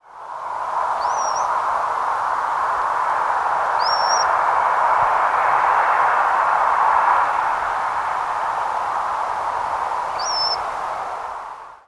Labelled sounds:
Eurasian Pygmy Owl (Glaucidium passerinum)
- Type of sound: call
- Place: Kolsätt, Jollars, Sweden
- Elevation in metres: 360
- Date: 2024-04-13 21:00